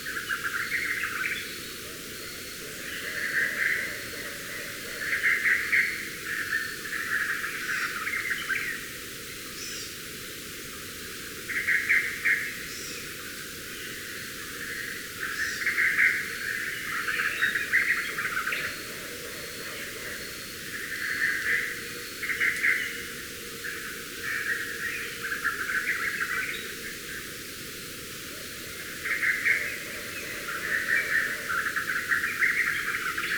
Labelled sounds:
Little Greenbul (Eurillas virens)
- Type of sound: song